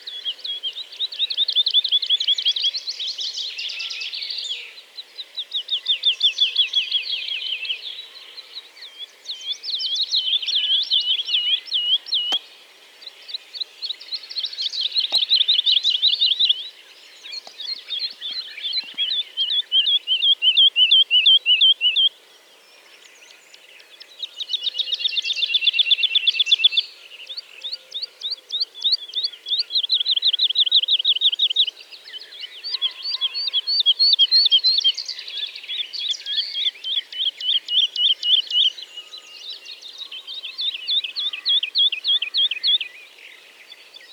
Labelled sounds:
Woodlark (Lullula arborea)
- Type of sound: song